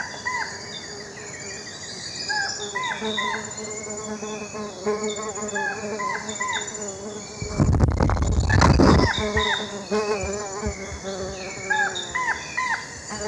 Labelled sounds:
Lined Forest Falcon (Micrastur gilvicollis)
- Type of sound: song